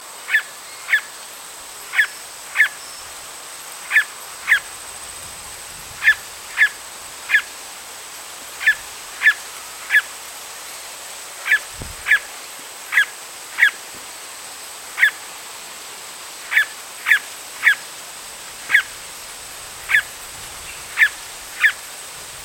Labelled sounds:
Southern White-fringed Antwren (Formicivora grisea)
- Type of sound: call
- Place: Matoury, La Levée, French Guiana
- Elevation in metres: 10
- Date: 2018-10-31 08:30